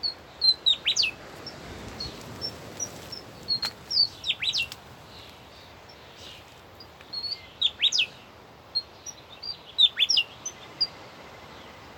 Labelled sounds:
Rufous Bristlebird (Dasyornis broadbenti)